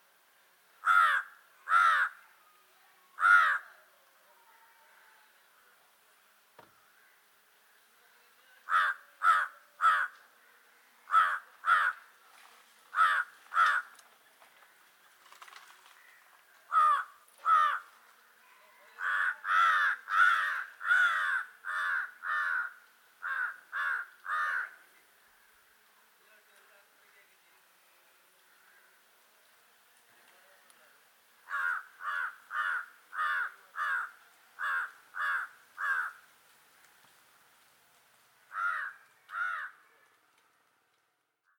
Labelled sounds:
Indian Jungle Crow (Corvus culminatus)
- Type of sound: call